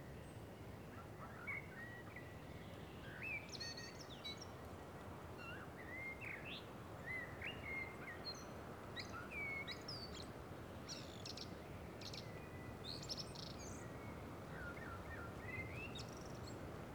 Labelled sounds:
Common Blackbird (Turdus merula)
- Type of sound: song